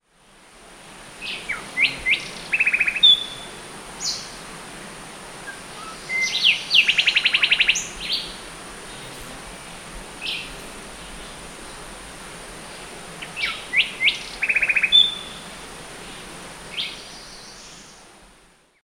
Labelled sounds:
Sinaloa Wren (Thryophilus sinaloa)
- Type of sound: song
- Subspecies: cinereus
- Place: Upper Cajón del Carrizo, San Pedro de la Cueva, Sonora, Mexico
- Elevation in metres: 600
- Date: 2022-07-25 11:03